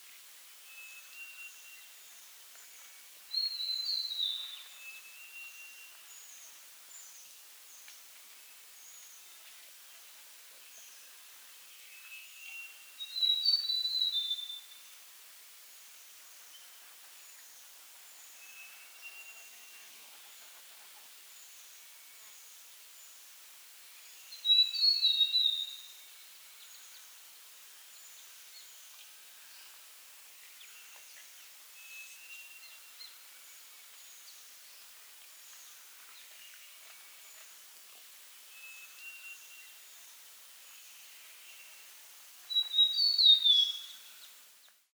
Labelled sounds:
Uganda Woodland Warbler (Phylloscopus budongoensis)
- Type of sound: song